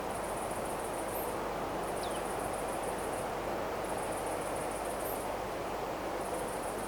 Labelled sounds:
Lapland Longspur (Calcarius lapponicus)
- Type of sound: nocturnal flight call
- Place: Sääre, Torgu vald, Saaremaa, Estonia
- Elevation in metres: 10
- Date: 2020-09-25 01:00